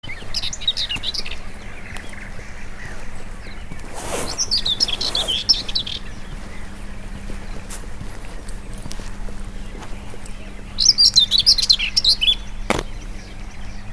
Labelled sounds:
Common Whitethroat (Curruca communis)
- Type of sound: song
- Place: Poretskiy rayon, Chuvashia, Russian Federation
- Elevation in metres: 80
- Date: 2016-05-17 03:30